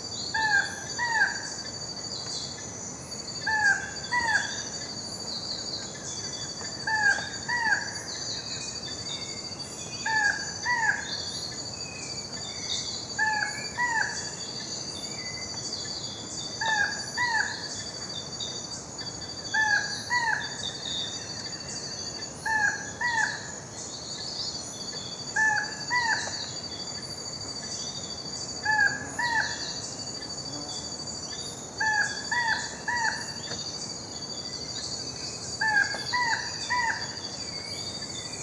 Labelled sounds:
Lined Forest Falcon (Micrastur gilvicollis)
- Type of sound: song